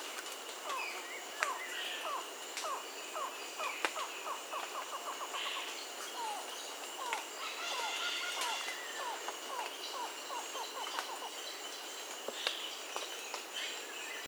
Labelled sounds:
Band-tailed Antshrike (Thamnophilus melanothorax)
- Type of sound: song